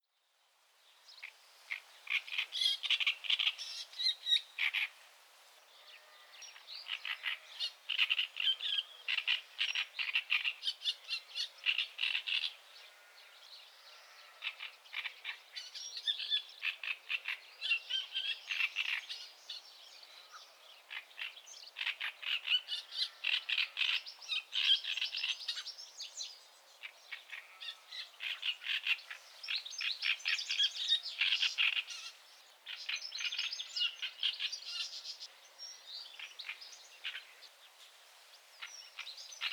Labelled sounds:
Great Reed Warbler (Acrocephalus arundinaceus)
- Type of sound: song
- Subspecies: arundinaceus
- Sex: male
- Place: 't Horntje, Texel, Texel, Noord-Holland, Netherlands
- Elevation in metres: 0
- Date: 2020-06-02 08:30